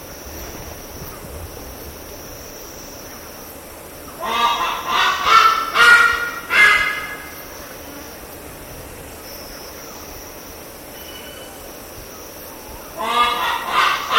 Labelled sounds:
Red-billed Brushturkey (Talegalla cuvieri)
- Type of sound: song